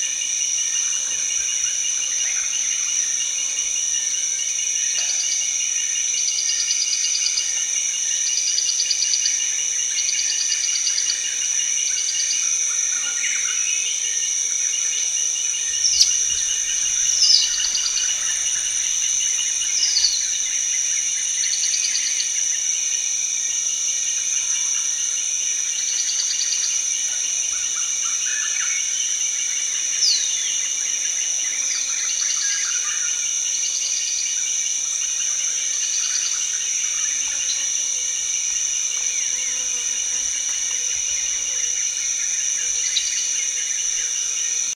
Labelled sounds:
Blue-throated Brown Sunbird (Cyanomitra cyanolaema)
- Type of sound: call, song
- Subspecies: octaviae
- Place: Rengo Camp, Korup National Park, Cameroon
- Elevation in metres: 300
- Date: 2012-03-30